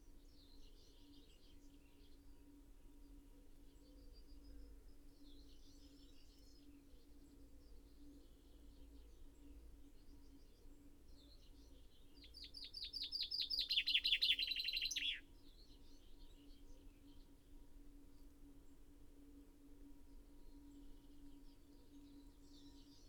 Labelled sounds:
Common Chaffinch (Fringilla coelebs)
- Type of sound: song